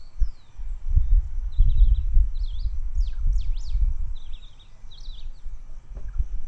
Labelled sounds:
Black-crested Finch (Lophospingus pusillus)
- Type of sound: song
- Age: adult
- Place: La Viña, Salta, Argentina
- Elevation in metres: 1000
- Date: 2020-03-08 16:30